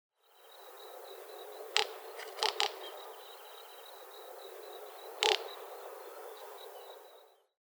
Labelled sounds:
Greater Roadrunner (Geococcyx californianus)
- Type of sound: call
- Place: west end of Monument Rd, Tijuana River Valley, San Diego Co, California, United States
- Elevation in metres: 10
- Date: 2012-10-23 10:03